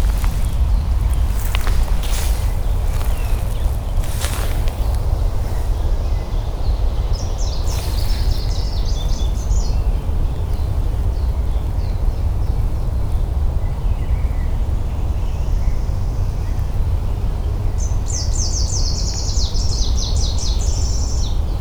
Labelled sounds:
Greenish Warbler (Phylloscopus trochiloides)
- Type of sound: song